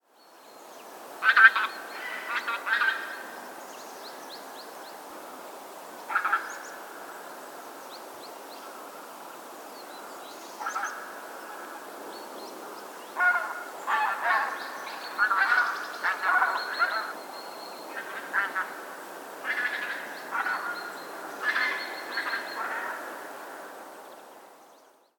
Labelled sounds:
Taiga Bean Goose (Anser fabalis)
- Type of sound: call
- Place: Östersundom, Helsinki, Uusimaa, Finland
- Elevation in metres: 10
- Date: 2020-10-10 08:00
- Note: Anser fabalis/serrirostris